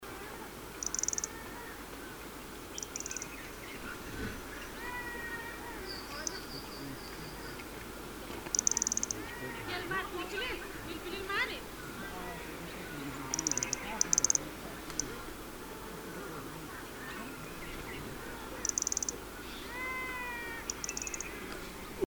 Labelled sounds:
Blue-fronted Redstart (Phoenicurus frontalis)
- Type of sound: call
- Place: Mandal, Chamoli, Uttarakhand, India
- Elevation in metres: 1500
- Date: 2015-01-10 08:00